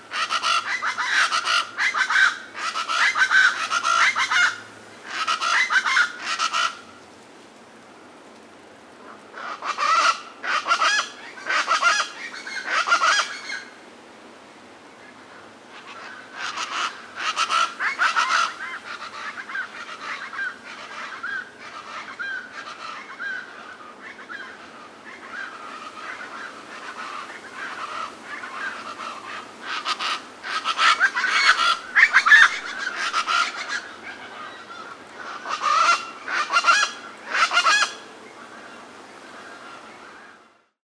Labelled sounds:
Plain Chachalaca (Ortalis vetula)
- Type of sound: call